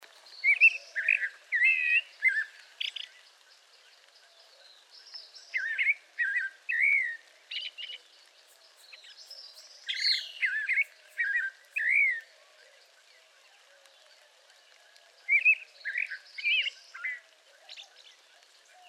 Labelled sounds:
Rufous-backed Thrush (Turdus rufopalliatus)
- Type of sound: song
- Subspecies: rufopalliatus
- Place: Parque La Colorada, Álamos, Sonora, Mexico
- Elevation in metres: 400
- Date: 2018-07-27 05:29
- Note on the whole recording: not seen; song at dawn